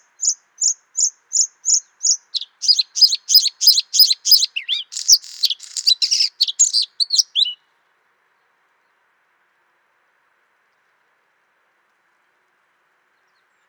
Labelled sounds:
Bluethroat (Luscinia svecica)
- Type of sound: song